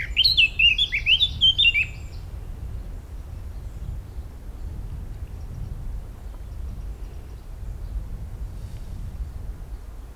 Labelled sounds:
Eurasian Blackcap (Sylvia atricapilla)